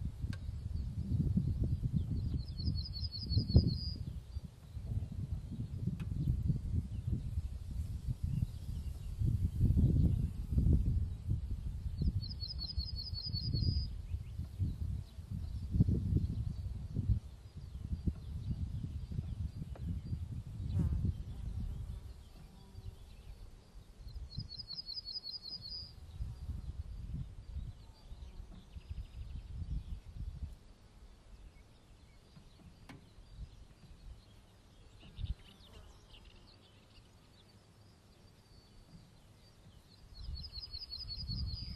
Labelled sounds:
Ortolan Bunting (Emberiza hortulana)
- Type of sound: song